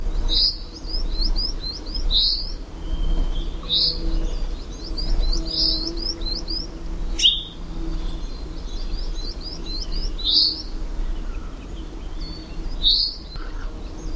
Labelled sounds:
Common Chaffinch (Fringilla coelebs)
- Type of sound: alarm call, call
- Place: Corte, Corsica, France
- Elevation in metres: 550
- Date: 2011-04-04 07:00